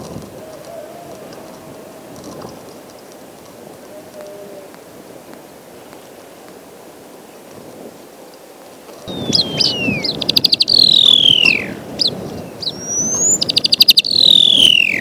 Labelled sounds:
African Rock Pipit (Anthus crenatus)
- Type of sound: song